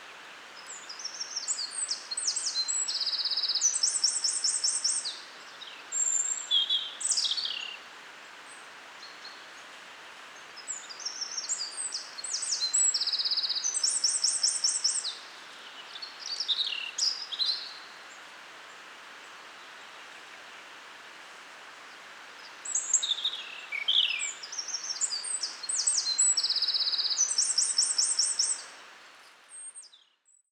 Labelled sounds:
Eurasian Wren (Troglodytes troglodytes)
- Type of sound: song